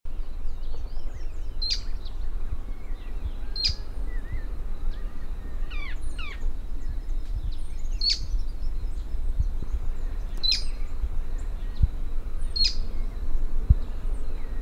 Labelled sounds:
Serra Antwren (Formicivora serrana)
- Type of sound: call
- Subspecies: serrana
- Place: Coronel Fabriciano, Coronel Fabriciano, Minas Gerais, Brazil
- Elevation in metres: 240
- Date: 2015-07-25 10:00